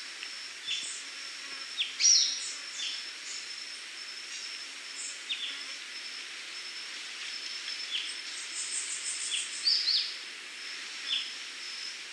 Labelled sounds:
Guianan Tyrannulet (Zimmerius acer)
- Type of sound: call